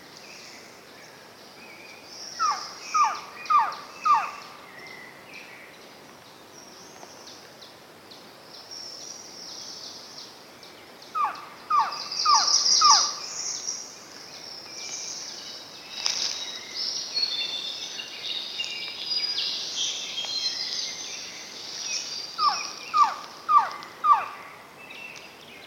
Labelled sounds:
Mountain Trogon (Trogon mexicanus)
- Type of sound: song
- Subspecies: mexicanus
- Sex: male
- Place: Uruapan, Michoacán, Mexico
- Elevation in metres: 2000
- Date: 2017-03-25 08:21
- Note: Bosque de pino-encino. Audio amplificado 30db y filtrado High pass